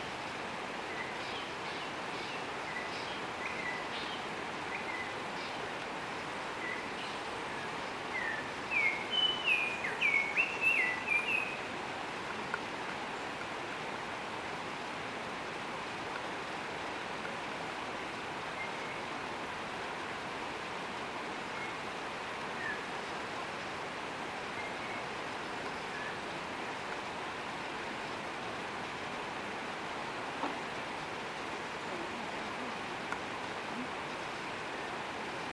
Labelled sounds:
Yellow-backed Oriole (Icterus chrysater)
- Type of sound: song